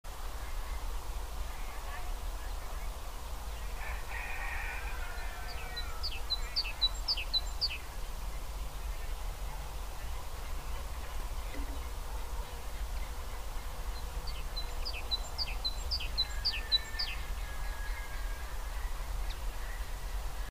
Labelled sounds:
Great Tit (Parus major)
- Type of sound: song
- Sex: male
- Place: espartinas, sevilla, andalucía, Spain
- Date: 2017-01-20